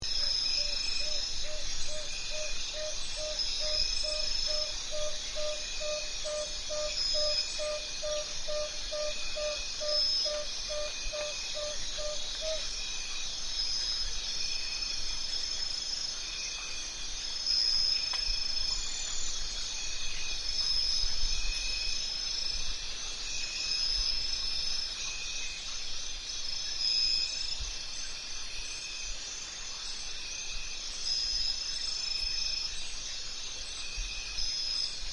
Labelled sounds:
Tawny-bellied Screech Owl (Megascops watsonii)
- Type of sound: song
- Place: Peru Manu Learning Center, Madre de Dios, Peru
- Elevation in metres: 500
- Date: 2011-06-05 22:50